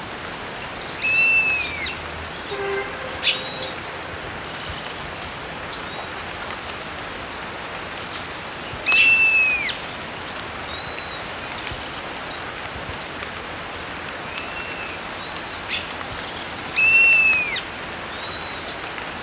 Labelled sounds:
Rusty-margined Flycatcher (Myiozetetes cayanensis)
- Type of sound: call